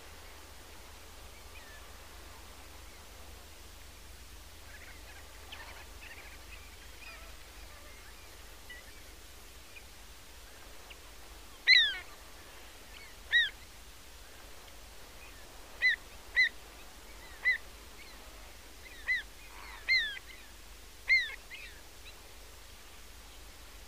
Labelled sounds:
Pied Avocet (Recurvirostra avosetta)
- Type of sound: call